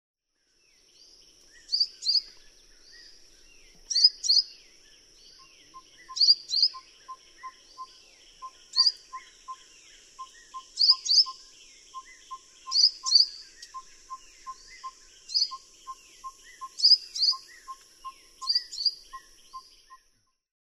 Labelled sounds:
Collared Sunbird (Hedydipna collaris)
- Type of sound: call
- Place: Buhoma, Bwindi Impenetrable Forest, Uganda
- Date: 2022-06-25 12:00